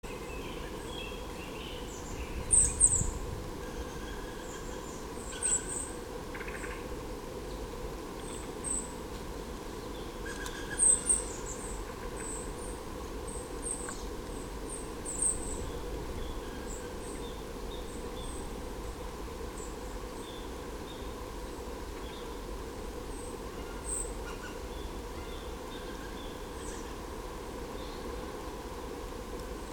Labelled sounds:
Pale Thrush (Turdus pallidus)
- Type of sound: call
- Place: Khasansky District, Primorsky Krai, Russian Federation
- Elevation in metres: 60
- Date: 2016-04-11 07:30